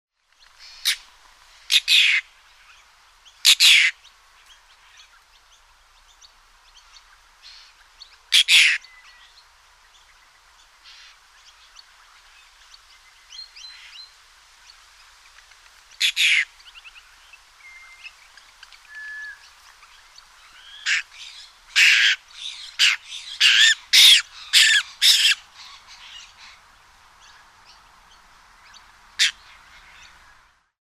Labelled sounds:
Apostlebird (Struthidea cinerea)
- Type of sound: call
- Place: Sea Lake, Victoria, Australia
- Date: 2023-10-17 14:00